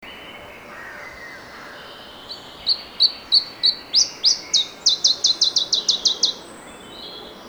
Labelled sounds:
Iberian Chiffchaff (Phylloscopus ibericus)
- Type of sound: song
- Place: Amsterdam, Amsterdam, Noord-Holland, Netherlands
- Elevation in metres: 0
- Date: 2013-05-18 14:15
- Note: Eastern side of Sloterplas